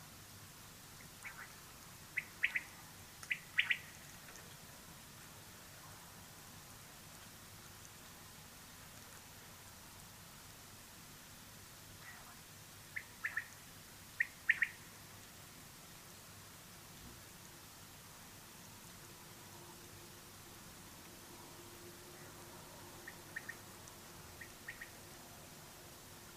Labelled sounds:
Common Quail (Coturnix coturnix)
- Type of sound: nocturnal flight call
- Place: Pléhédel, Côtes-d'Armor, Bretagne, France
- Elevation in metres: 90
- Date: 2022-06-27 01:00